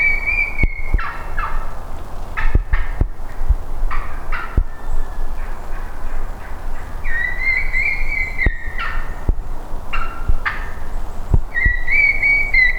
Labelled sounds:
Wild Turkey (Meleagris gallopavo)